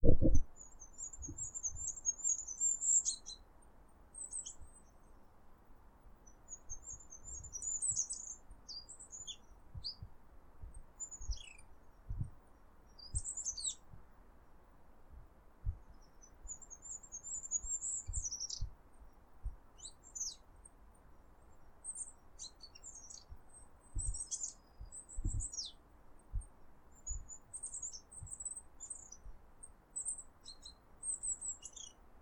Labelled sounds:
Goldcrest (Regulus regulus)
- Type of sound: song
- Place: Geel, Antwerpen, Vlaanderen, Belgium
- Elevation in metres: 20
- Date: 2016-12-26 12:30
- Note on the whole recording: Song + subsong or some kind of interacting calls